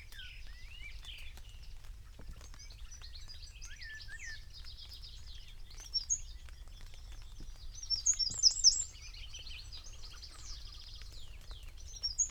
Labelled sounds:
Eurasian Wren (Troglodytes troglodytes)
- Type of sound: song